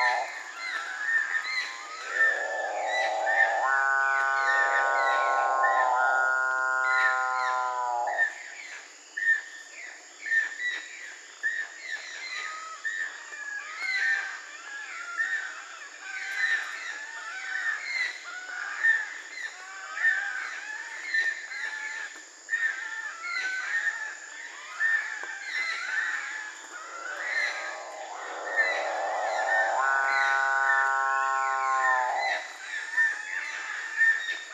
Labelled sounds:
Capuchinbird (Perissocephalus tricolor)
- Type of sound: song